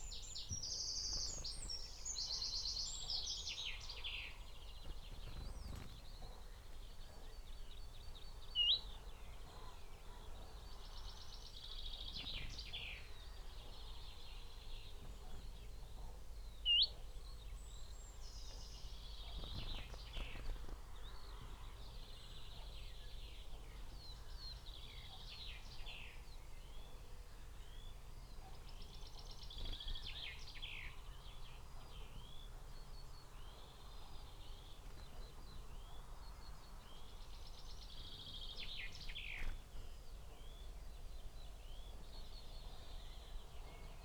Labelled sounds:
Willow Warbler (Phylloscopus trochilus)